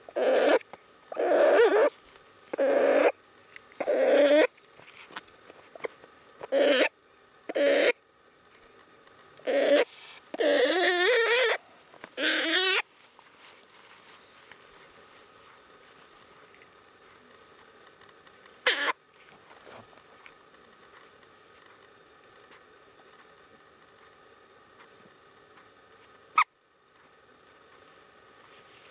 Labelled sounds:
Barau's Petrel (Pterodroma baraui)
- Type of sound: Stress call